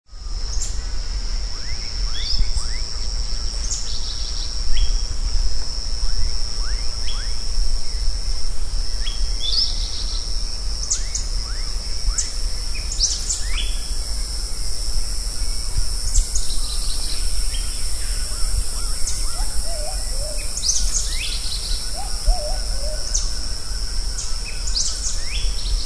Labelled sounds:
White-lored Euphonia (Euphonia chrysopasta)
- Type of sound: song
- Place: ARCC, Madre de Dios, Peru
- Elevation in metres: 250
- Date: 2010-11-04 07:15
- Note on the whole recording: Female after playback of Rufous-bellied Euphonia. Rufous-bellied Euphonia also calling (not singing) in recording. Golden-bellied is giving the high-pitched twitterings. Seen well (is it normal for females to sing? Maybe a young male?)